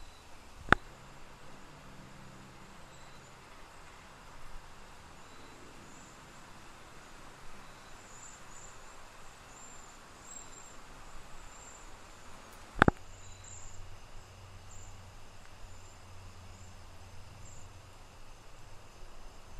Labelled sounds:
Cedar Waxwing (Bombycilla cedrorum)
- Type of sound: call